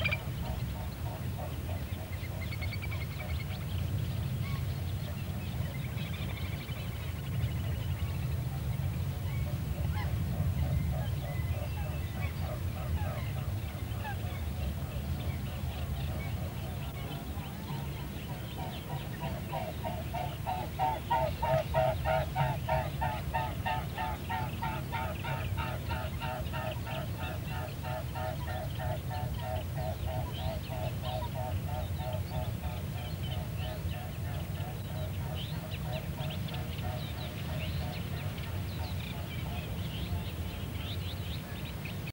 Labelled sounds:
Mute Swan (Cygnus olor)
- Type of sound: wing noise of 3 adults in flight